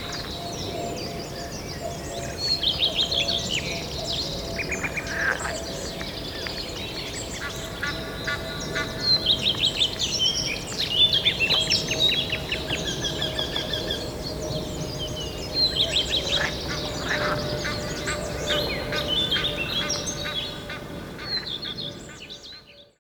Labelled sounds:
Eurasian Wryneck (Jynx torquilla)
- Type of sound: song